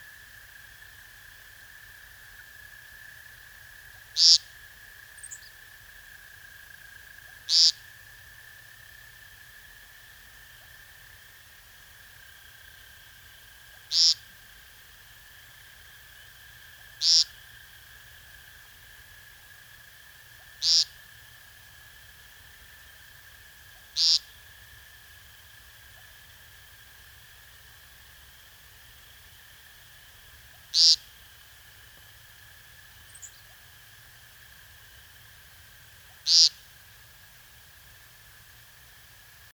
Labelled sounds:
American Woodcock (Scolopax minor)
- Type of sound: call